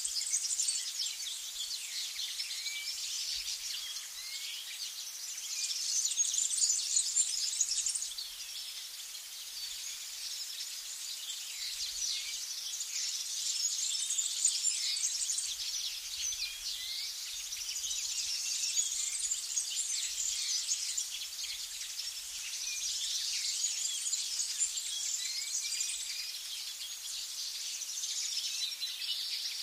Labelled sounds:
European Serin (Serinus serinus)
- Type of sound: song